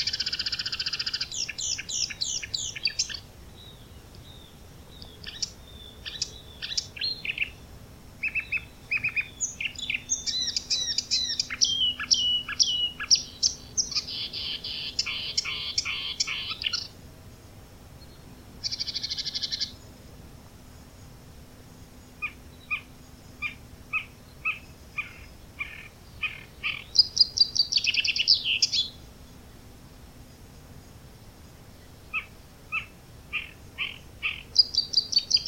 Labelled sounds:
Marsh Warbler (Acrocephalus palustris)
- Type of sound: song